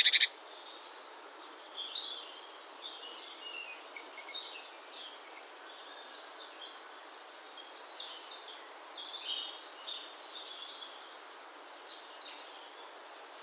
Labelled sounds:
Great Tit (Parus major)
- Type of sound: call